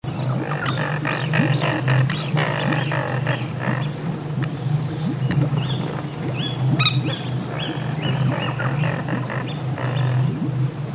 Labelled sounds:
Raja Shelduck (Radjah radjah)
- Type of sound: call
- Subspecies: rufitergum
- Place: Daintree River, Queensland, Australia
- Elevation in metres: 20
- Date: 2014-12-29 09:30